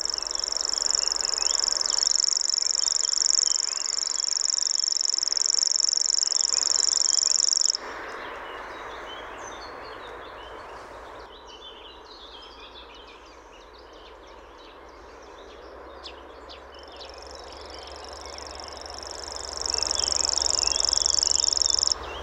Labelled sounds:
Common Grasshopper Warbler (Locustella naevia)
- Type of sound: song